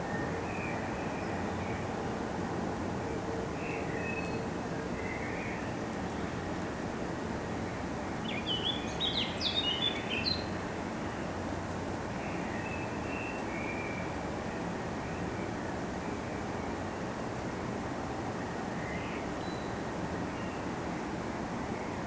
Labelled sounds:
Eurasian Blackcap (Sylvia atricapilla)
- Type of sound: nocturnal flight call
- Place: Dunkerque, Nord, Hauts-de-France, France
- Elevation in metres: 10
- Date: 2021-03-30 03:40